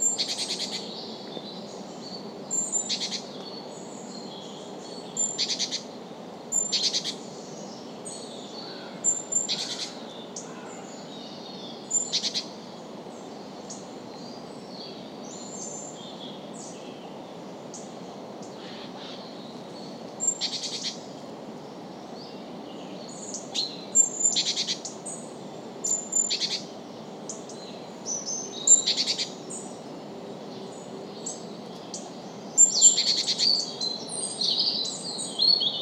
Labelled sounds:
Great Tit (Parus major)
- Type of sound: alarm call